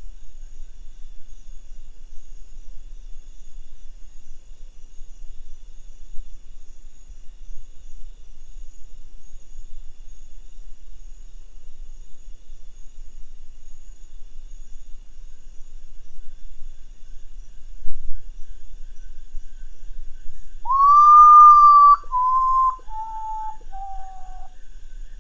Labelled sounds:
Common Potoo (Nyctibius griseus)
- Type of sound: song